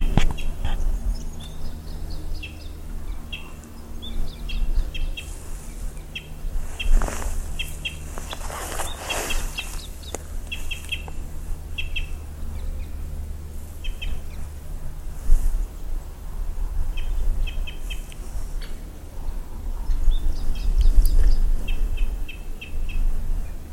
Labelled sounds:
Red Crossbill (Loxia curvirostra)
- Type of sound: call, song
- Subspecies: curvirostra
- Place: Wisznia Mała, trzebnicki, Dolnoslaskie, Poland
- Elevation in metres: 180
- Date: 2013-03-16 13:00